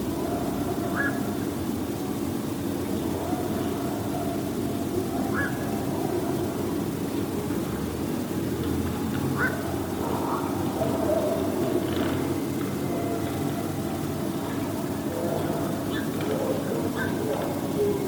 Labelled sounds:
Black-crowned Night Heron (Nycticorax nycticorax)
- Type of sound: flight call, nocturnal flight call
- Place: Abrantes NFC1, Portugal
- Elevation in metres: 160
- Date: 2018-09-04 23:00